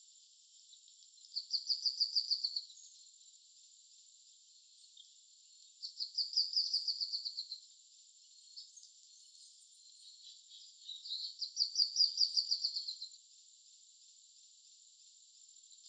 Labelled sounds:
Dot-winged Antwren (Microrhopias quixensis)
- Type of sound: song
- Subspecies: consobrina
- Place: Luis Vargas Torres (Cab. en Playa de Oro) (near Playa de Oro), Eloy Alfaro, Esmeraldas, Ecuador
- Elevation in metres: 90
- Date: 2019-11-07 07:30